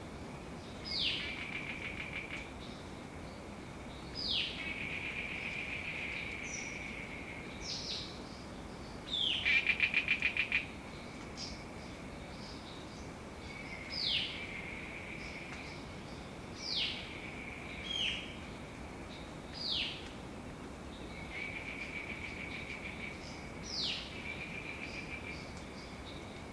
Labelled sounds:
White-capped Tanager (Sericossypha albocristata)